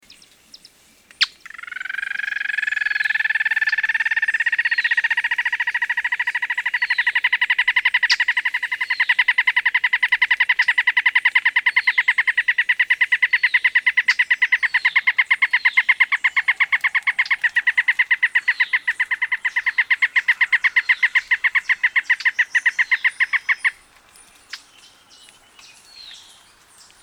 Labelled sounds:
Ash-colored Tapaculo (Myornis senilis)
- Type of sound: call
- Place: Guacamayos Ridge, Napo, Ecuador
- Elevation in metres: 2200
- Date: 2013-02-11 07:30
- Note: call from the same bird as in XC122480, in response to playback